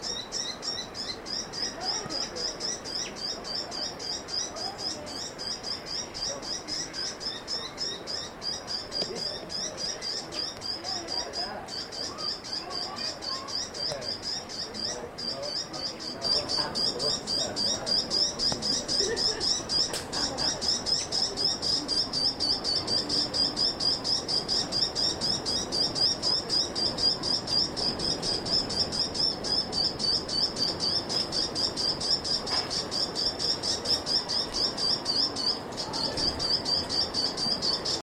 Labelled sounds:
Anjouan Sunbird (Cinnyris comorensis)
- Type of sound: voices